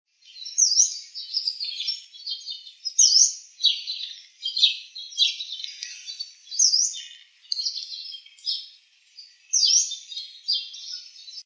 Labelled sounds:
Yellow-browed Warbler (Phylloscopus inornatus)
- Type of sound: call
- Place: Pájara, Las Palmas, Canarias, Spain
- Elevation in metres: 0
- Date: 2016-02-10 17:00